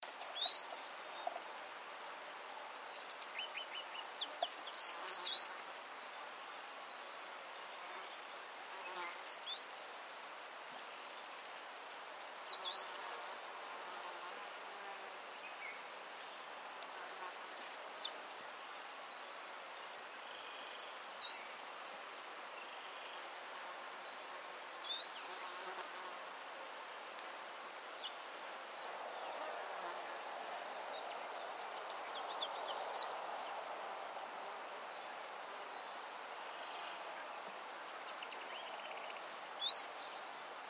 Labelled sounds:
Fairy Flycatcher (Stenostira scita)
- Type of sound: song
- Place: Central Karoo DC, Central Karoo DC, Western Cape, South Africa
- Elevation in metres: 1000
- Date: 2017-11-30 10:00
- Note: Bird seen foraging in Acacia Karoo trees along a dry drainage line